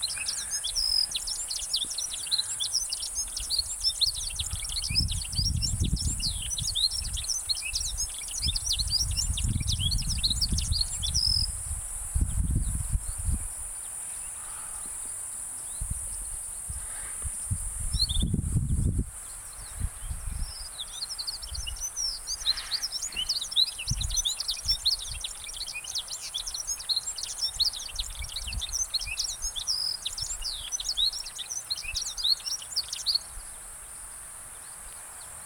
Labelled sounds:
Cape Canary (Serinus canicollis)
- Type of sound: call